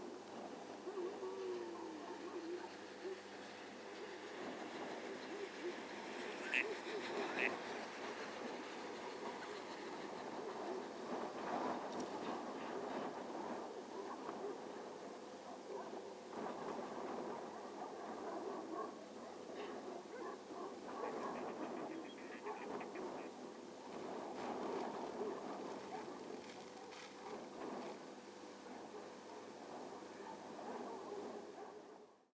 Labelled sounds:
Gadwall (Mareca strepera)
- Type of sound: nocturnal flight call